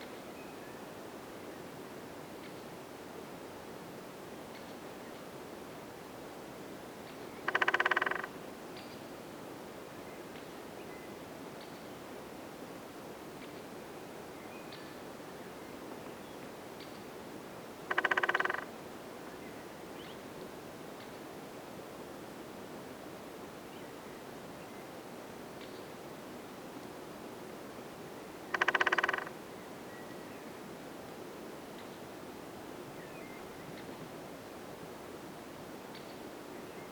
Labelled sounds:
Great Spotted Woodpecker (Dendrocopos major)
- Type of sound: drumming